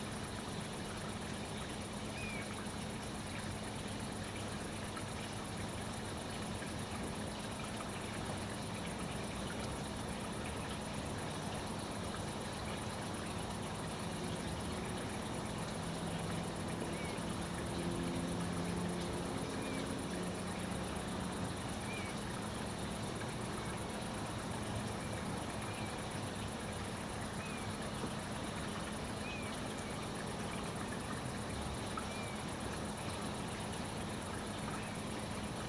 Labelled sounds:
European Golden Plover (Pluvialis apricaria)
- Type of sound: nocturnal flight call
- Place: Cerisiers (near Thorigny-sur-Marne), Seine-et-Marne, Île-de-France, France
- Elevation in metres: 100
- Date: 2023-09-02 02:00